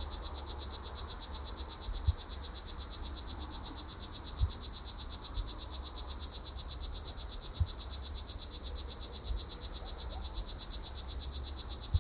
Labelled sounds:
River Warbler (Locustella fluviatilis)
- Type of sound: song